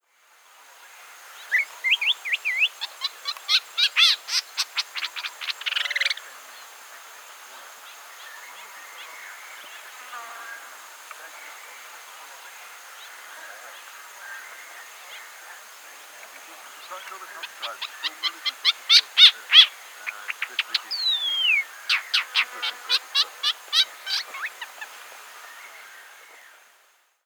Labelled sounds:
Ashy Woodswallow (Artamus fuscus)
- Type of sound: song
- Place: Khao Yai National Park, observation tower, Thailand
- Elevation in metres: 750
- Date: 2019-11-14 13:52
- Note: Singing from a perch atop a nearby tree